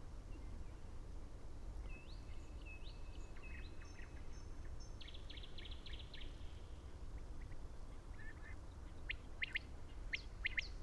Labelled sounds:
Common Quail (Coturnix coturnix)
- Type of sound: song